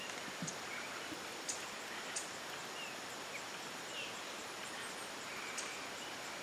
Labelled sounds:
Hooded Tanager (Nemosia pileata)
- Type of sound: call
- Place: Monte Alegre, Comunidade Tinguizal Kalunga, Goiás, Brazil
- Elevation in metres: 460
- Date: 2023-03-23 5:45